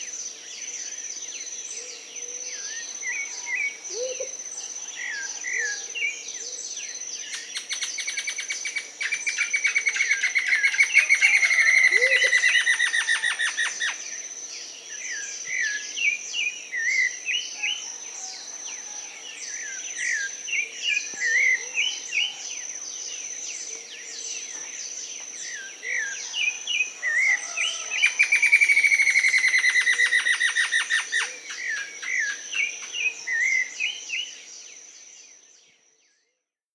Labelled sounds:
Straight-billed Woodcreeper (Dendroplex picus)
- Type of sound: song